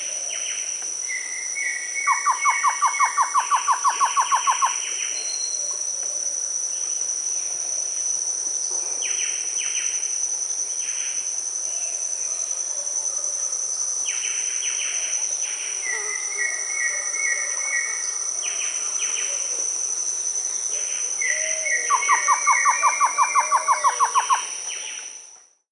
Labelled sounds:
Cocha Antshrike (Thamnophilus praecox)
- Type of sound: song
- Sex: male
- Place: Sani Lodge, Sucumbíos, Ecuador
- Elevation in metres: 240
- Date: 2019-05-10 08:00
- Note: same ind. as XC472488